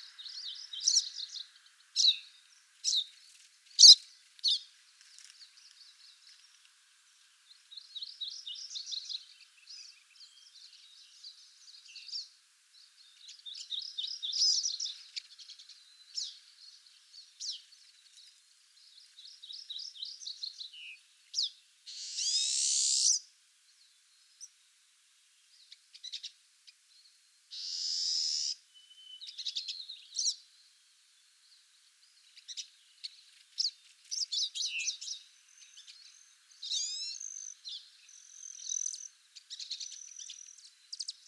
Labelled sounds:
Pine Siskin (Spinus pinus)